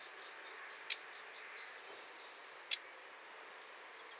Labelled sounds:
Eurasian Reed Warbler (Acrocephalus scirpaceus)
- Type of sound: "drett", call
- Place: Gif-sur-Yvette, Essonne, Île-de-France, France
- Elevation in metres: 70
- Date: 2020-06-20 05:00